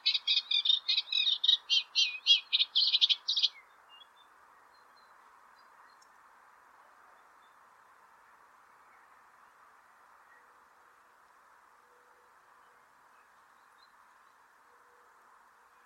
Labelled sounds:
Eurasian Reed Warbler (Acrocephalus scirpaceus)